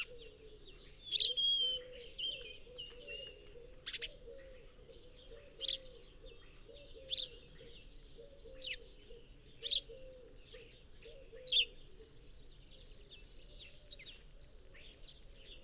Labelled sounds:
European Robin (Erithacus rubecula)
- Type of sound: song
- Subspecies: melophilus
- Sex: male
- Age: adult
- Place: Ryedale District (near Helperthorpe), North Yorkshire, England, United Kingdom
- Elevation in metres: 80
- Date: 2021-02-21 07:11